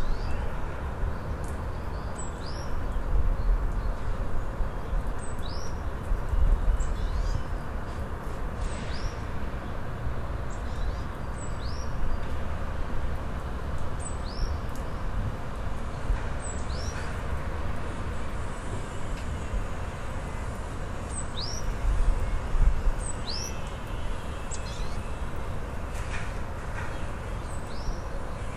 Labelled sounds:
Great Tit (Parus major)
- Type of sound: call